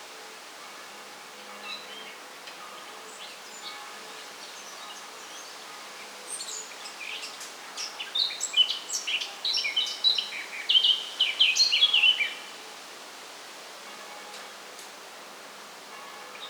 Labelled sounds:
Eurasian Blackcap (Sylvia atricapilla)
- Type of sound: song